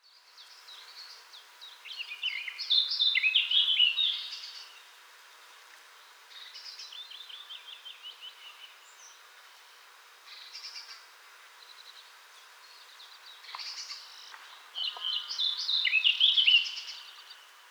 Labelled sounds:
Eurasian Blackcap (Sylvia atricapilla)
- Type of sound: song
- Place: Sandvika (near Buvikvoll), Tromsø, Troms og Finnmark, Norway
- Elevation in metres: 20
- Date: 2023-07-08 08:00